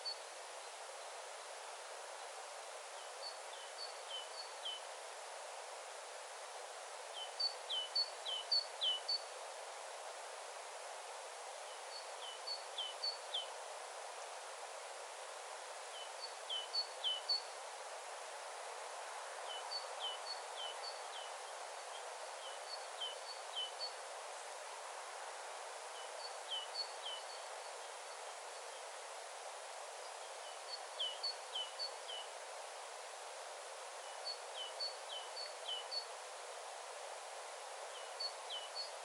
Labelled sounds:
Great Tit (Parus major)